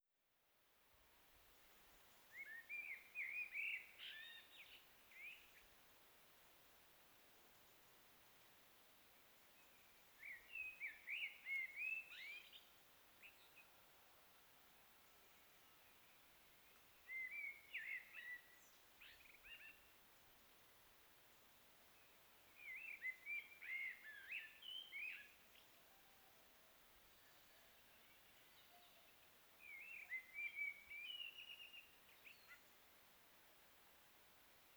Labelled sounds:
Common Blackbird (Turdus merula)
- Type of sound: dawn song, song
- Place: União das freguesias de Alvega e Concavada (near Concavada), Abrantes, Santarém, Portugal
- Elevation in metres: 100
- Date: 2024-02-17 07:00